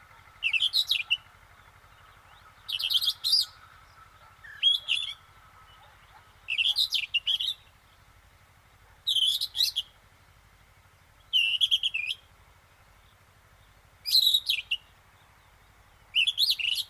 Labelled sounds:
Rufous-tailed Scrub Robin (Cercotrichas galactotes)